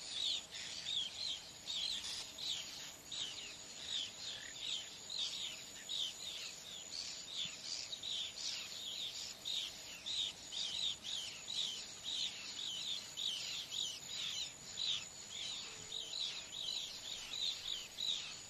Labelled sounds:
Whiskered Tern (Chlidonias hybrida)